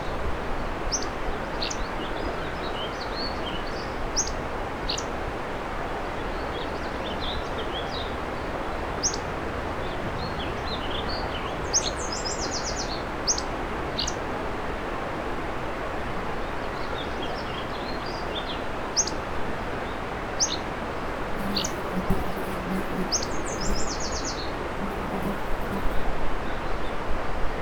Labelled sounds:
Hammond's Flycatcher (Empidonax hammondii)
- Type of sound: song
- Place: Missoula, Missoula County, Montana, United States
- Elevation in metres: 950
- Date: 2018-05-25 13:23
- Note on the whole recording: Bird was singing from a small tree alongside a riparian area. I noise-reduced the recording to lessen the sound of the creek